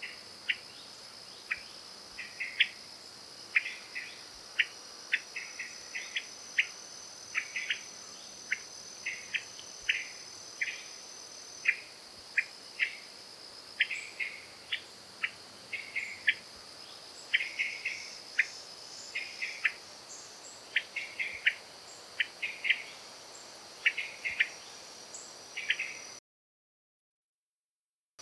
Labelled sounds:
Hermit Thrush (Catharus guttatus)
- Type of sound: call